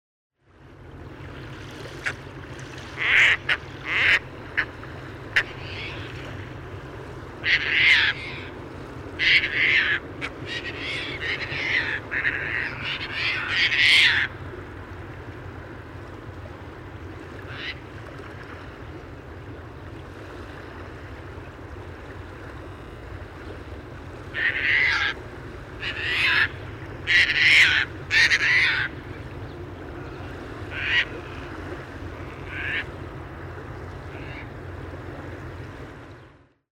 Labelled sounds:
Caspian Tern (Hydroprogne caspia)
- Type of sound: flight call
- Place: San Diego Bay, Coronado, San Diego County, California, United States
- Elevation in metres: 0
- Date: 2013-04-15 07:18